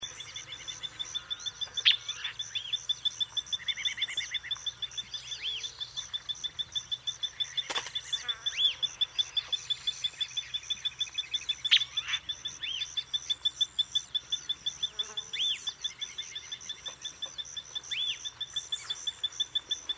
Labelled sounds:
Lesser Elaenia (Elaenia chiriquensis)
- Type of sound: song
- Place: Serra dos Carajás. Road to Salobo, Brazil
- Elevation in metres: 700
- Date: 2005-10-26 16:50
- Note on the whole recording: In 'canga' (cerrado-like vegetation on outcrops of iron ore)